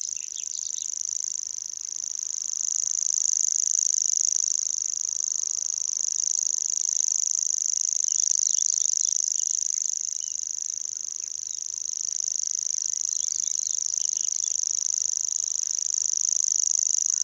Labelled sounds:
Common Grasshopper Warbler (Locustella naevia)
- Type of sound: song